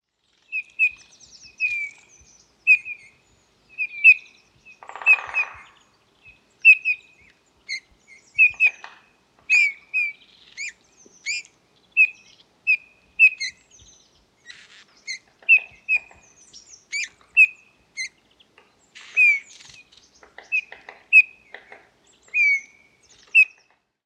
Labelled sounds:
Eurasian Bullfinch (Pyrrhula pyrrhula)
- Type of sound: call
- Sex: male
- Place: Bådahällan, Umeå Municipality, Västerbotten County, Sweden
- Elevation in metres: 0
- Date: 2023-03-07 08:30